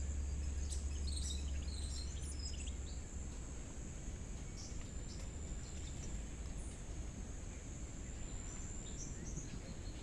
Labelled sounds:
Grey Fantail (Rhipidura albiscapa)
- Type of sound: call